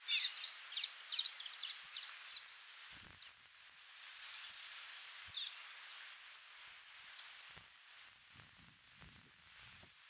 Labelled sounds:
Common Waxbill (Estrilda astrild)
- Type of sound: call
- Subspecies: jagoensis
- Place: Tarrafal, Santiago, Cape Verde
- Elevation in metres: 10
- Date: 2018-03-09 07:30
- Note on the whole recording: Small flock in cultivated area